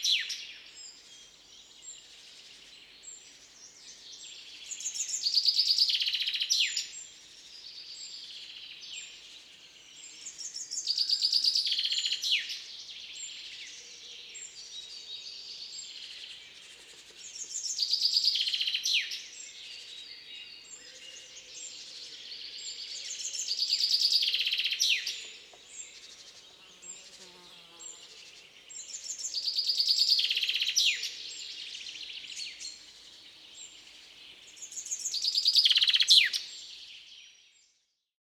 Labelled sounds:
Common Chaffinch (Fringilla coelebs)
- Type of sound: song